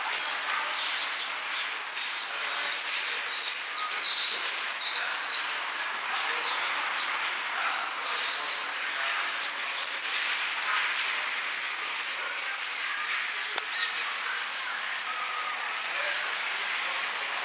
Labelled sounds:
Pallid Swift (Apus pallidus)
- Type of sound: call, flight call
- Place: Cannobio, Provincia del Verbano-Cusio-Ossola, Piemonte, Italy
- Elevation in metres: 220
- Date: 2015-08-11 20:44